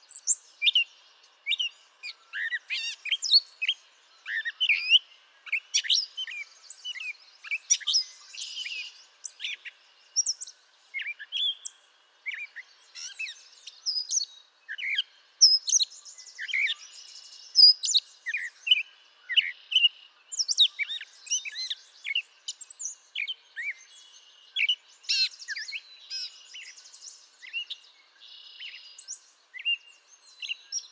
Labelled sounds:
Grey Catbird (Dumetella carolinensis)
- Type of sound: song